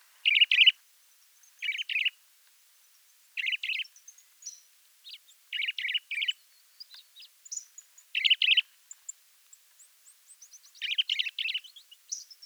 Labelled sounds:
Crissal Thrasher (Toxostoma crissale)
- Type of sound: call
- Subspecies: crissale
- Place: San Simon Cienega, Cochise County, Arizona, United States
- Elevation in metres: 1100
- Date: 2022-11-05 08:37